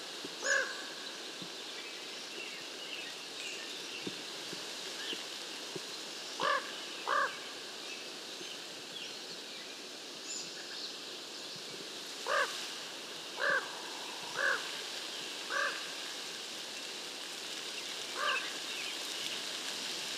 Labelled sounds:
Northern Raven (Corvus corax)
- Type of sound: call